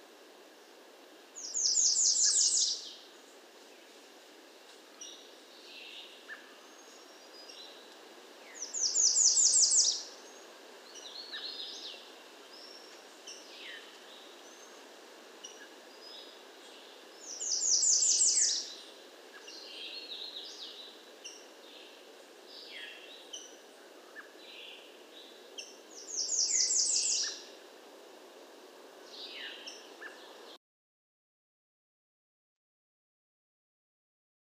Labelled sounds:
American Redstart (Setophaga ruticilla)
- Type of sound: song